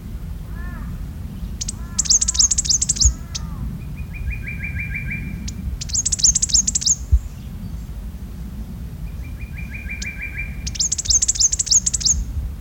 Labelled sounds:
Buff-rumped Thornbill (Acanthiza reguloides)